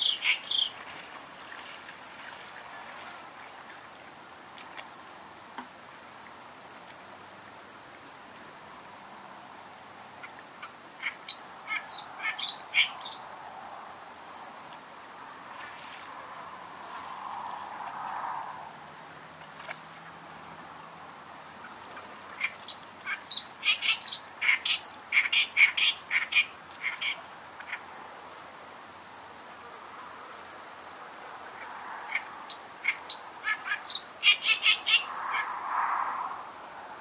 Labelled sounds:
Clamorous Reed Warbler (Acrocephalus stentoreus)
- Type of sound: song